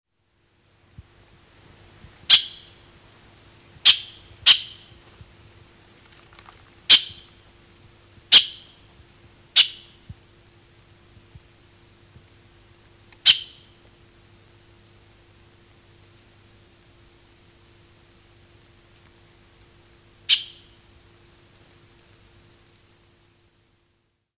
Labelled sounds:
Pacific Hornero (Furnarius cinnamomeus)
- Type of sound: alarm call
- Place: El Oro: Carcabon, Arenillas Ecological Reserve, Ecuador
- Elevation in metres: 20
- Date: 2002-08-03 11:00